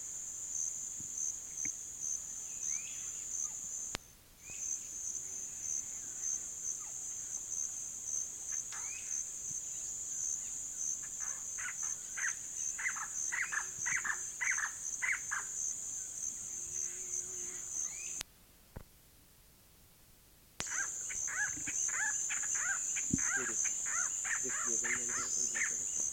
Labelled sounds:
Jet Antbird (Cercomacra nigricans)